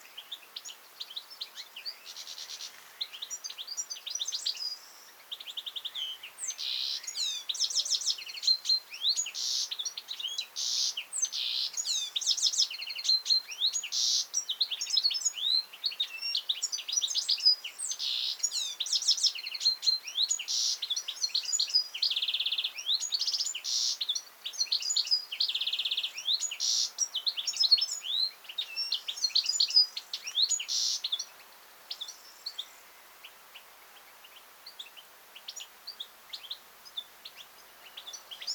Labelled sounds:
European Goldfinch (Carduelis carduelis)